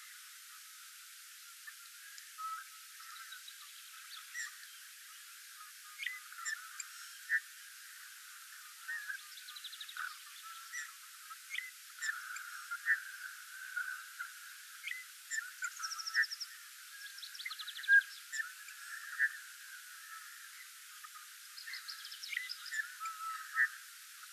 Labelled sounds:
Eurasian Bullfinch (Pyrrhula pyrrhula)